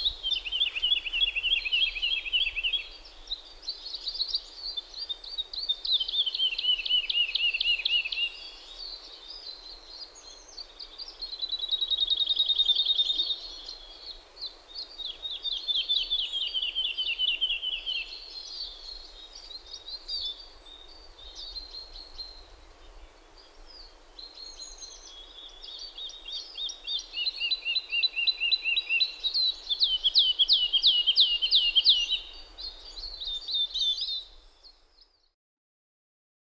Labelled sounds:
Woodlark (Lullula arborea)
- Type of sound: song